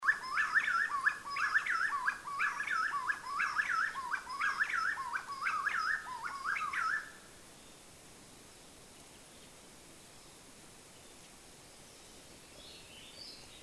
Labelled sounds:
Chestnut Wood Quail (Odontophorus hyperythrus)
- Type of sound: somg
- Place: Río Blanco Reserve. Manizales. Caldas department, Colombia
- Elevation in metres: 2630
- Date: 2010-04-07 7:50